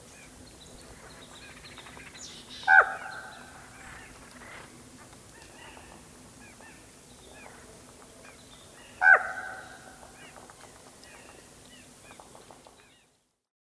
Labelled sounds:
Northern Raven (Corvus corax)
- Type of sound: call